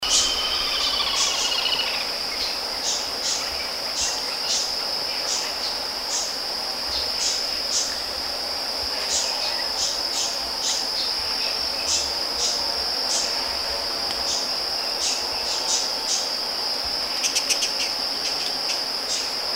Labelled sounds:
Little Grebe (Tachybaptus ruficollis)
- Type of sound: call
- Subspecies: capensis
- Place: Lake Oku, Cameroon
- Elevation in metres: 2300
- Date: 2012-04-04
- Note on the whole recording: Plenty of these guys on the lake